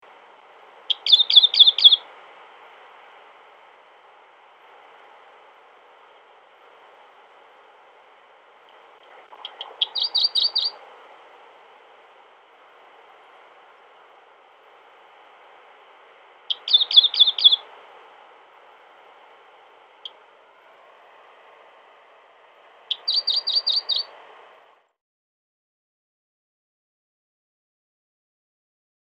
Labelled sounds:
Sulphur-bellied Warbler (Phylloscopus griseolus)
- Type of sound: song
- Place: N Fuyun, Altai mountains, Xinjiang Province, China
- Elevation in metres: 1450
- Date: 2011-05-18 09:00